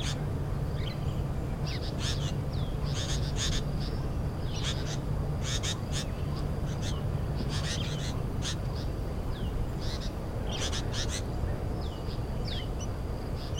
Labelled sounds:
Sooty-headed Bulbul (Pycnonotus aurigaster)
- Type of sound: call